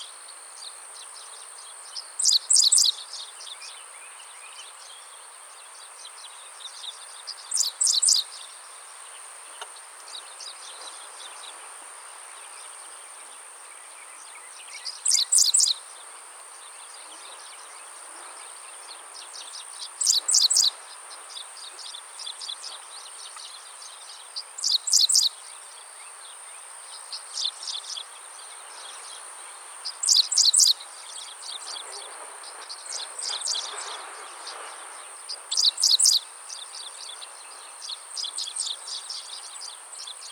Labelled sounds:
Dickcissel (Spiza americana)
- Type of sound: song